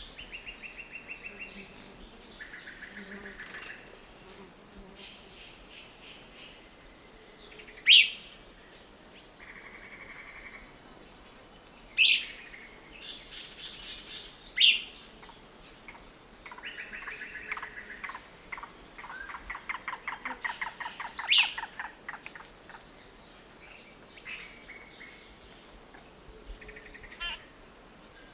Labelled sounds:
Yellow-green Vireo (Vireo flavoviridis)
- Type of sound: song